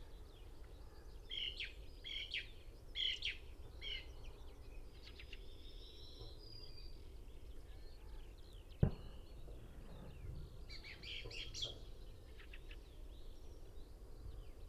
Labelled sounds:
Song Thrush (Turdus philomelos)
- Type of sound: song